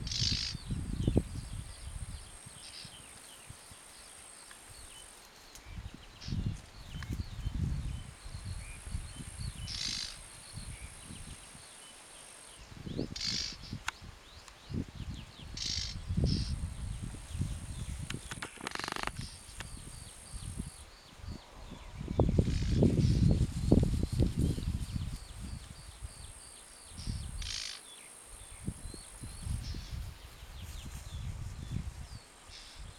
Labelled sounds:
Sedge Warbler (Acrocephalus schoenobaenus)
- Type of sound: call